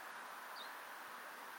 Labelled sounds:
Common Chiffchaff (Phylloscopus collybita)
- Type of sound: call
- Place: Hervester Bruch, Dorsten (Recklinghausen), Germany
- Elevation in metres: 30
- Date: 2018-11-01 08:06